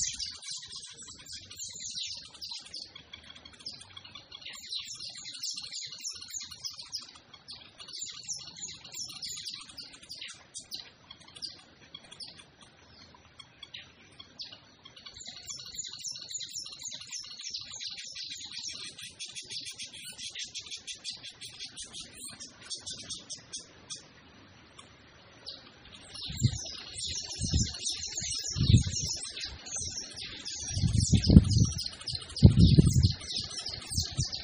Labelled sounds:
Eastern Golden Weaver (Ploceus subaureus)